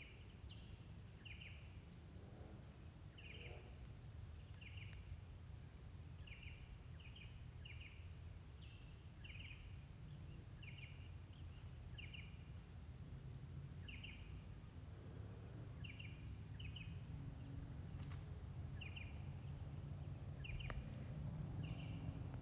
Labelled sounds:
Striated Pardalote (Pardalotus striatus)